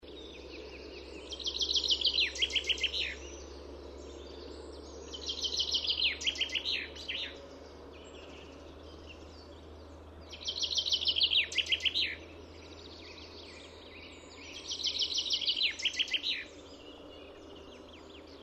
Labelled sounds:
Common Chaffinch (Fringilla coelebs)
- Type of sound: song
- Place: Hallanda, Herrljunga, Västra Götaland County, Sweden
- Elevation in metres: 200
- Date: 2007-03-31 08:30